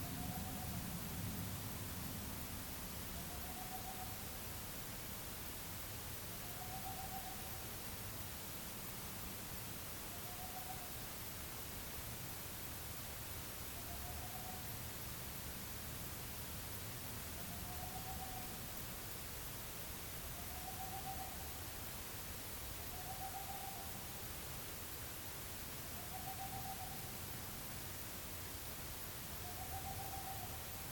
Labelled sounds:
Boreal Owl (Aegolius funereus)